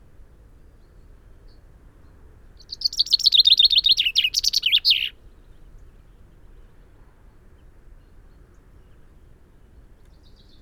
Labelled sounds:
Common Chaffinch (Fringilla coelebs)
- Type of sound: song
- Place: Ryedale District (near Helperthorpe), North Yorkshire, England, United Kingdom
- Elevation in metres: 80
- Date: 2014-03-15 06:53